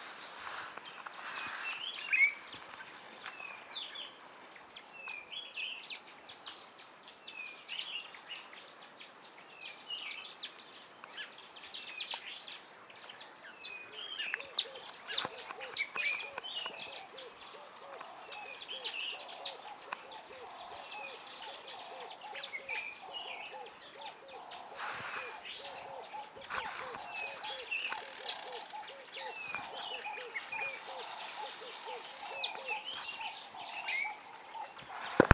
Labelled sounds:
Cape Robin-Chat (Cossypha caffra)
- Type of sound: song